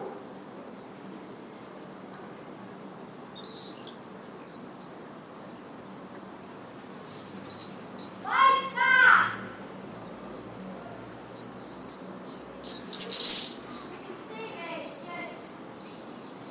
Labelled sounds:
Common Swift (Apus apus)
- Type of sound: call